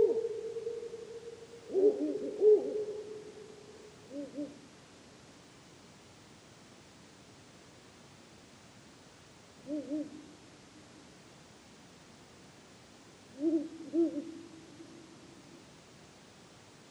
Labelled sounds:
Ural Owl (Strix uralensis)
- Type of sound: song